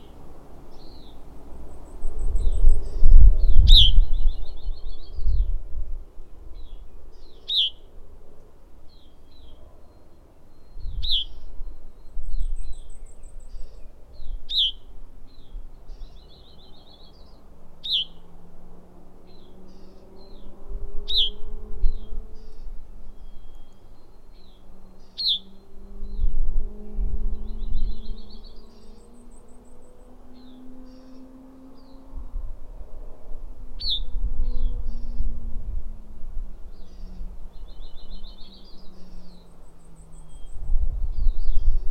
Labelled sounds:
Bicknell's Thrush (Catharus bicknelli)
- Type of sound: call